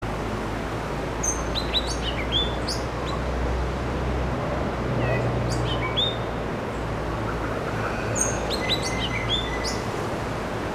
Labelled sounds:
Cinnamon-bellied Saltator (Saltator grandis)
- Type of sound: song
- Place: Monteverde, Provincia de Guanacaste, Costa Rica
- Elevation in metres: 1600
- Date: 2017-01-15 07:00